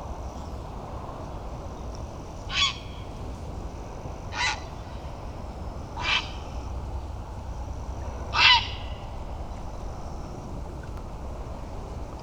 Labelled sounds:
Grey Heron (Ardea cinerea)
- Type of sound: flight call